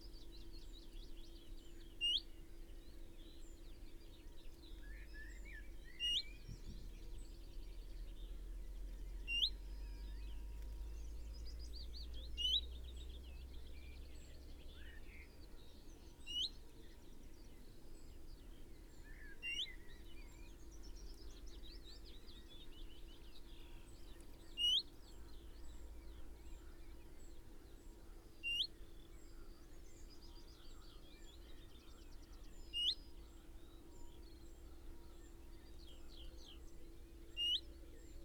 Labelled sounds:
Willow Warbler (Phylloscopus trochilus)
- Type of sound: call